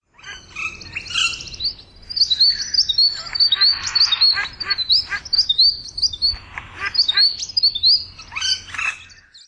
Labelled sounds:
Eastern Spinebill (Acanthorhynchus tenuirostris)
- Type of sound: song
- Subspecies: tenuirostris
- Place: Royal National Park, New South Wales, Australia
- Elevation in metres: 60
- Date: 2013-08-25 08:30